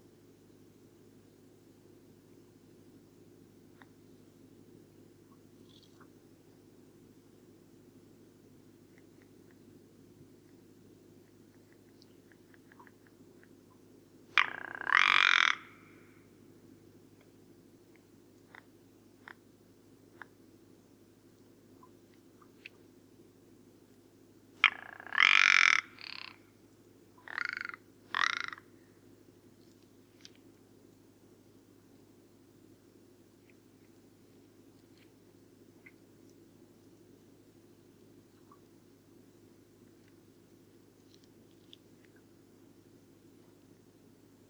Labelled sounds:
Rock Ptarmigan (Lagopus muta)